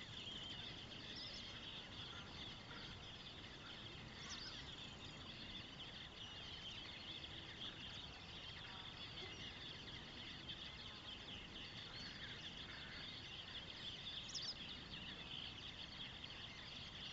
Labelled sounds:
Common Linnet (Linaria cannabina)